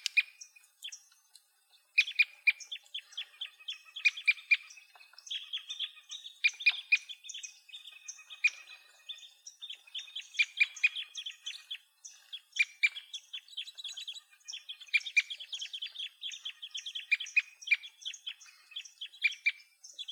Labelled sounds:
Red Crossbill (Loxia curvirostra)